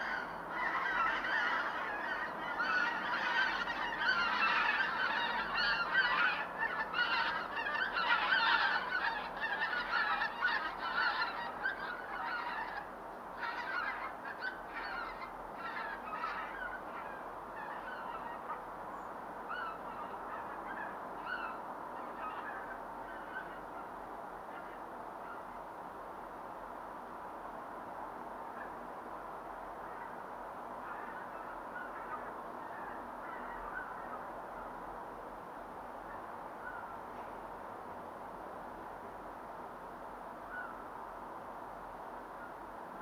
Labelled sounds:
Greater White-fronted Goose (Anser albifrons)
- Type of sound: nocturnal flight call